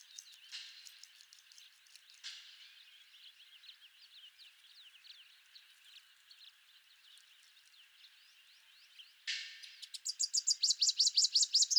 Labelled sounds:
Rufous-capped Warbler (Basileuterus rufifrons)
- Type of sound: song